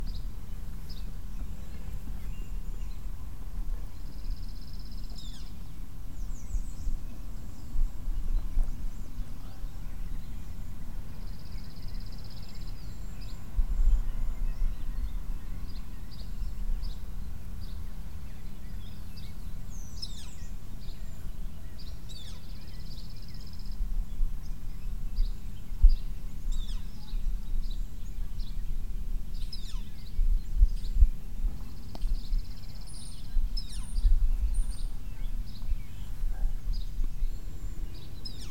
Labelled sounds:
Chipping Sparrow (Spizella passerina)
- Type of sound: song
- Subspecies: passerina
- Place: Croton Point Park, Croton-on-Hudson, Westchester County, New York, United States
- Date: 2016-06-04 12:00
- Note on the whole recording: Trilled song, lower-pitched than Chipping Sparrow, dryer than Pine Warbler, too late for Dark-eyed Junco. Any ideas? Thanks